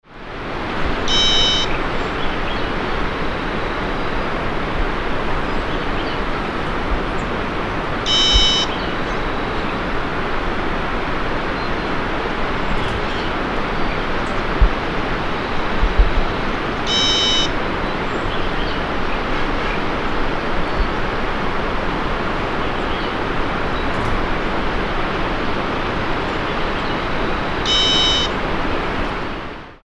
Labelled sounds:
White-eared Solitaire (Entomodestes leucotis)
- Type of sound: song
- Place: Rocotal, Manu Road, Cusco, Peru
- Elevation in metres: 1850
- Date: 2009-09-09 17:20